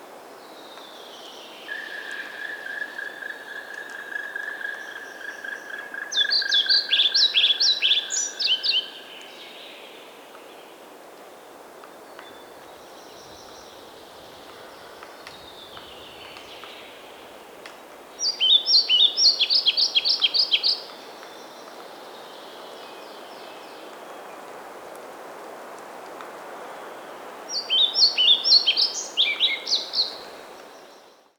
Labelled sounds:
European Pied Flycatcher (Ficedula hypoleuca)
- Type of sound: song